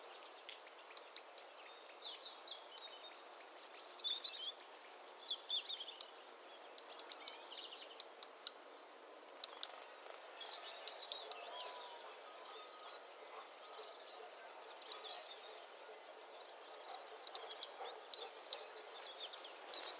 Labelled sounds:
European Robin (Erithacus rubecula)
- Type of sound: call
- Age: adult
- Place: Ervedal, Avis, Portalegre, Portugal
- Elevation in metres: 200
- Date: 2022-10-18 09:00